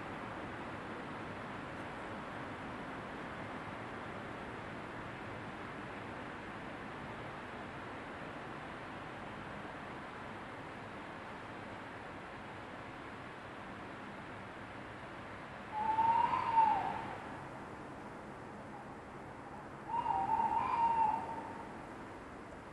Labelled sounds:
Tawny Owl (Strix aluco)